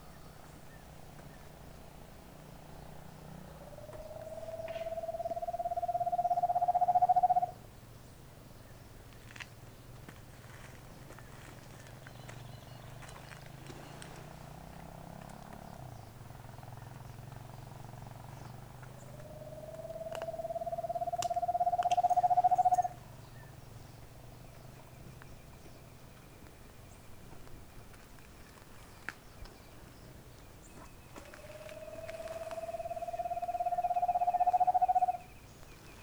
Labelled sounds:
Undulated Antpitta (Grallaria squamigera)
- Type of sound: song
- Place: Nono (near Quito), Metropolitan District of Quito, Pichincha, Ecuador
- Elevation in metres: 3600
- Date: 2023-02-06 08:30